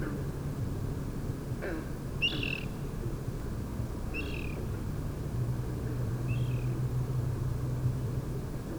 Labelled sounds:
Virginia Rail (Rallus limicola)
- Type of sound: nocturnal flight call
- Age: adult
- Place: Township Of Cavan Monaghan (near Millbrook), Peterborough County, Ontario, Canada
- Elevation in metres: 260
- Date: 2023-06-18 01:00
- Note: 3 NFCs of diminishing volume suggesting bird was passing ovewrhead (vs. calling locally from pond). 13 second gaps between calls edited out for brevity